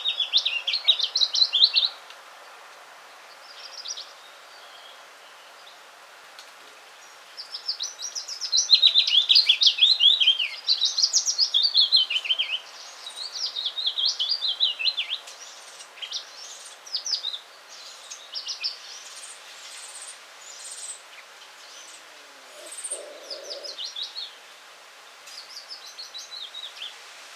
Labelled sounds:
Willow Warbler (Phylloscopus trochilus)